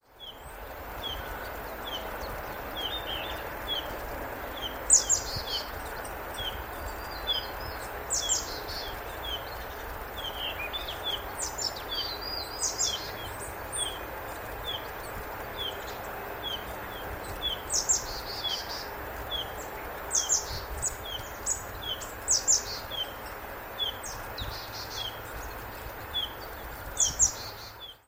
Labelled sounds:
Yellow-rumped Flycatcher (Ficedula zanthopygia)
- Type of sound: call, song
- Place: West Daejeon, South Korea
- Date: 2011-06-03 06:50
- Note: Calls of a female and a male. Male briefly sings a couple of times